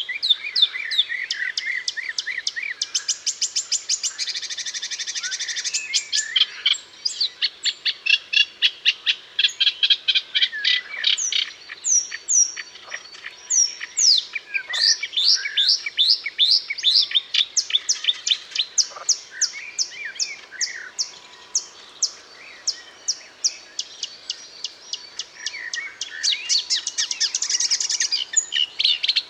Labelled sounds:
Marsh Warbler (Acrocephalus palustris)
- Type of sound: song